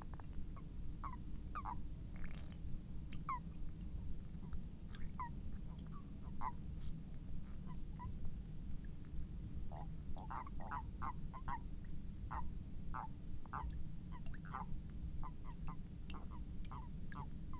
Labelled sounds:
Common Toad (Bufo bufo)
- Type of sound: advertisement call